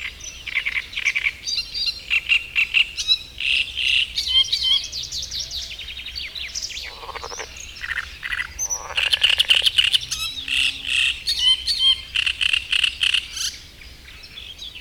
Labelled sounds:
Marsh Frog (Pelophylax ridibundus)
- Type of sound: advertisement call